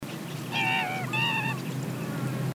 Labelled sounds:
Pheasant-tailed Jacana (Hydrophasianus chirurgus)
- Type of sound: flight call
- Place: Phnom Krom Marsh, nr Siem Reap, Cambodia
- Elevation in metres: 10
- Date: 2013-03-13 08:50